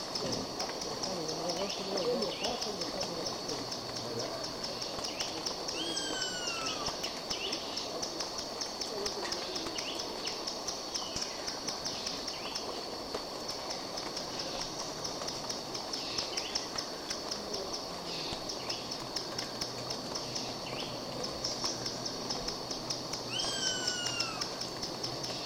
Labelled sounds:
Black Sparrowhawk (Accipiter melanoleucus)